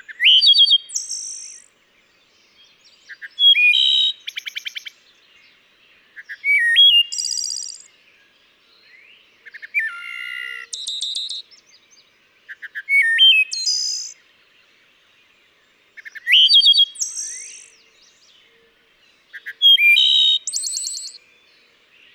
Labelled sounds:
Wood Thrush (Hylocichla mustelina)
- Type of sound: dawn song